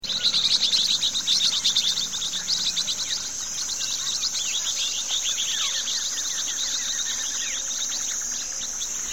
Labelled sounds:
Cobalt-rumped Parrotlet (Forpus xanthopterygius)
- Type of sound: flight call
- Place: Buena Vista, Santa Cruz, Bolivia
- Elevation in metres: 325
- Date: 1994-12-09 7:30